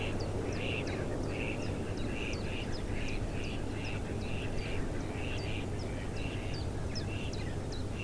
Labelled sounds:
Common Chiffchaff (Phylloscopus collybita)
- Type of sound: call, song
- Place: 's-Gravenzande, Westland, Zuid-Holland, Netherlands
- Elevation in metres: 0
- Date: 2021-06-12 05:38